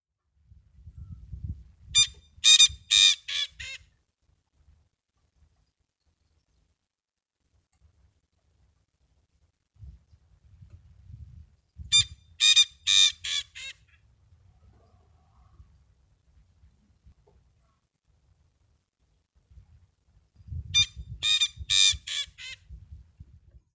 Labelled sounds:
Coqui Francolin (Campocolinus coqui)
- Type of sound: call
- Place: S212 Vredefort Dome area, Northern Free State, Free State, South Africa
- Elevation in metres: 1400
- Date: 2019-03-05 10:13